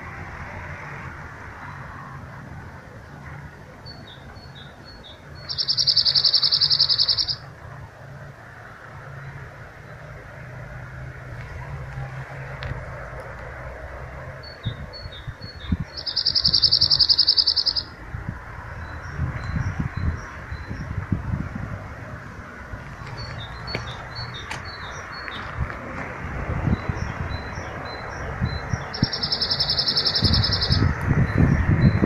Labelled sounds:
Cirl Bunting (Emberiza cirlus)
- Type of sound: song